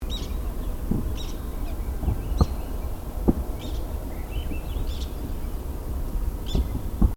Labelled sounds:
Black Tern (Chlidonias niger)
- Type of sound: call
- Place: Wood Buffalo (near Fort McMurray), Division No. 16, Alberta, Canada
- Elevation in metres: 260
- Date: 2015-06-08 22:00
- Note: Main call throughout recording. Maybe a shorebird, but can't quite put my finger on it. Thanks